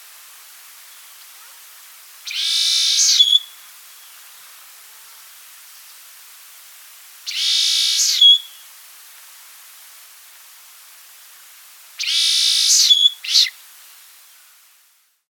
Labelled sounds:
Mourning Sierra Finch (Phrygilus fruticeti)
- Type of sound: song